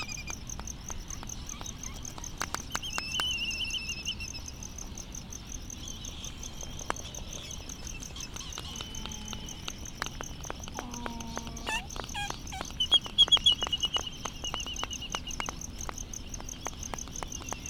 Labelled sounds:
Laysan Albatross (Phoebastria immutabilis)